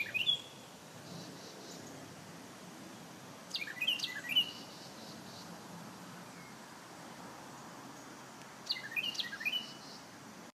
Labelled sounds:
Carolina Wren (Thryothorus ludovicianus)